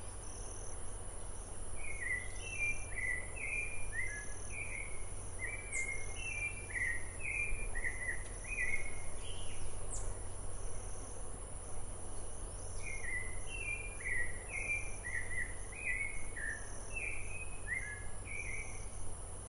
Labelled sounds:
Cocoa Thrush (Turdus fumigatus)
- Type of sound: song